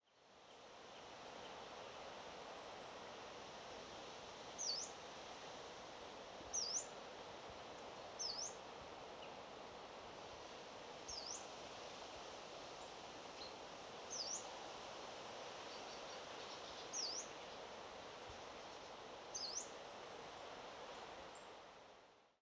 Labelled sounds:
Yellow-browed Warbler (Phylloscopus inornatus)
- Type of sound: call
- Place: Mörbylånga Municipality, Kalmar County, Sweden
- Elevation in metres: 10
- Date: 2022-10-02 10:00